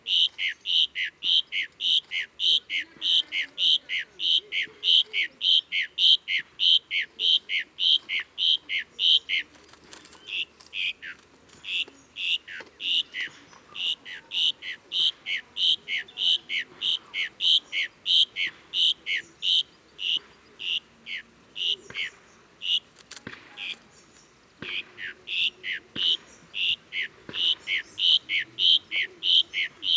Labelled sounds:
Rüppell's Robin-Chat (Cossypha semirufa)
- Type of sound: call
- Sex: male
- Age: adult, juvenile
- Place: Addis Ababa, Ethiopia
- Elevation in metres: 2300
- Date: 2023-05-04 10:00